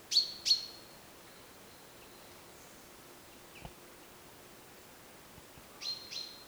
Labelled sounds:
Common Chaffinch (Fringilla coelebs)
- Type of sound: call
- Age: adult
- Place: Aggtelek, Edelény District, Borsod-Abaúj-Zemplén, Hungary
- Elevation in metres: 360
- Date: 2011-03-13 08:00
- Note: Unmodified. Deciduous forest edge